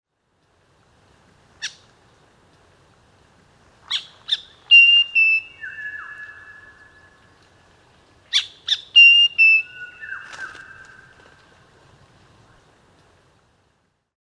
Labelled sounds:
Black Bulbul (Hypsipetes leucocephalus)
- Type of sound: call
- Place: Cloud's End, Uttarakhand, India
- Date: 2019-04-18 5:54